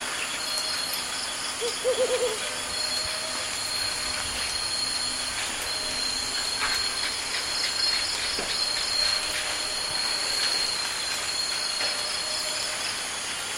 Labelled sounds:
Brown Wood Owl (Strix leptogrammica)
- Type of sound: call
- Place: Taman Negara, Sungai Relau, Merapoh, Pahang, Malaysia
- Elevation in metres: 180
- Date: 2013-09-07 05:00